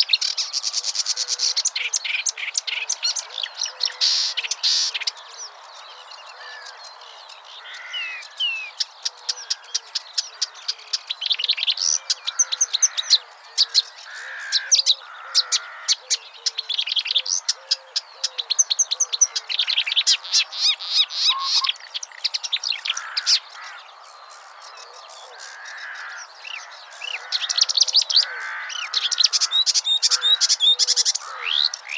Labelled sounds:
Marsh Warbler (Acrocephalus palustris)
- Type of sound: song